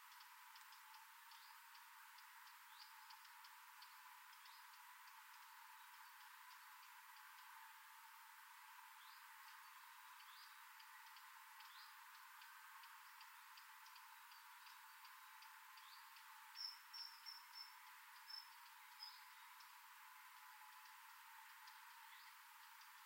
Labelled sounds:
Common Kingfisher (Alcedo atthis)